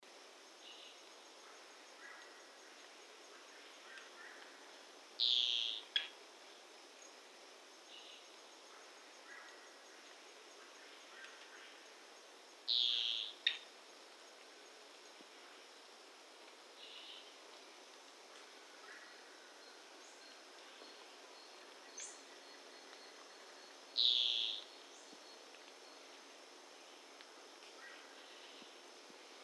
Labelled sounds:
White-crowned Manakin (Pseudopipra pipra)
- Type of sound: song
- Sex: male
- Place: União Biological Reserve, Casimiro de Abreu / Rio das Ostras, Rio de Janeiro, Brazil
- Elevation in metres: 50
- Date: 2014-07-03 14:05